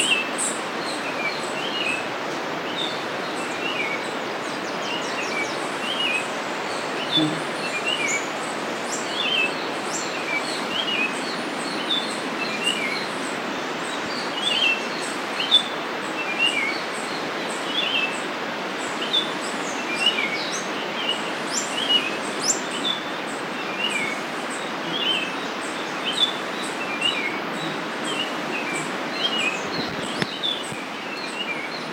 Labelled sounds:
Buff-throated Saltator (Saltator maximus)
- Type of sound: song